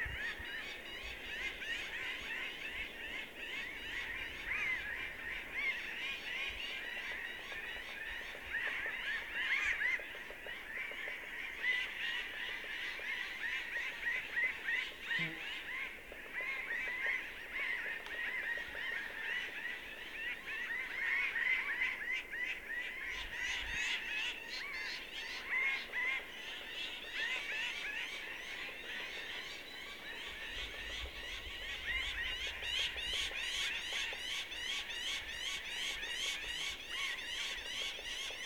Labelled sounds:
Pinyon Jay (Gymnorhinus cyanocephalus)
- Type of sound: call